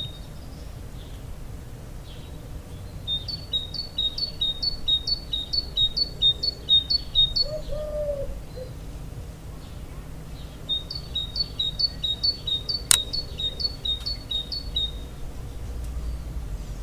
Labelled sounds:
Great Tit (Parus major)
- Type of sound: call